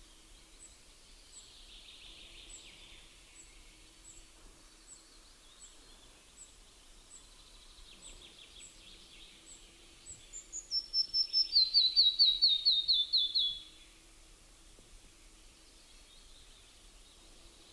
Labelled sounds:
Red-breasted Flycatcher (Ficedula parva)
- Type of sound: song